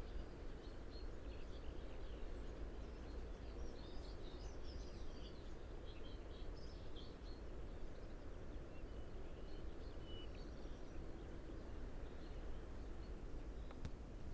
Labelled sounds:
Willow Warbler (Phylloscopus trochilus)
- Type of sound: song